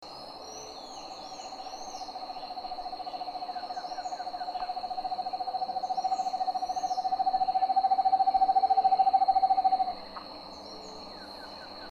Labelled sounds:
Black-capped Screech Owl (Megascops atricapilla)
- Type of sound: song
- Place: Anhembi, São Paulo, Brazil
- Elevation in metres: 460
- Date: 2016-12-20 04:30
- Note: FCF01870 - Fonoteca Casa da Floresta